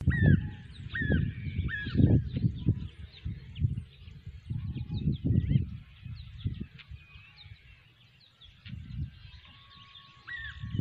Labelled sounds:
Abyssinian Scimitarbill (Rhinopomastus minor)
- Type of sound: song
- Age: adult
- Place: Oldonyosambu, Arusha, Tanzania
- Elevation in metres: 1800
- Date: 2020-12-17 9:19